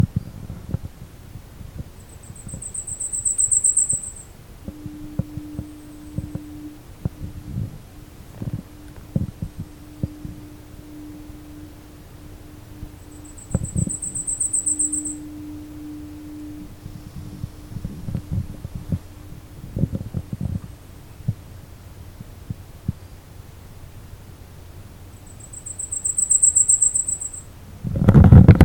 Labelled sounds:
Blackpoll Warbler (Setophaga striata)
- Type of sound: song
- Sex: male
- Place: Seal Island, Yarmouth County, Nova Scotia, Canada
- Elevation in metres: 10
- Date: 2016-06-05 10:59
- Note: Recorded on Seal Island. Unbanded male #25 Zoom H2n